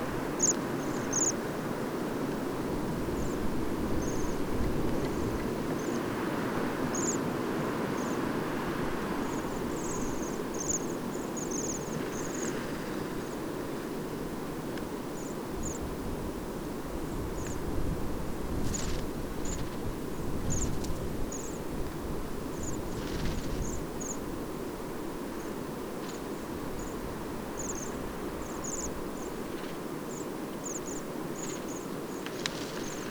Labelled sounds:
Bohemian Waxwing (Bombycilla garrulus)
- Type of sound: call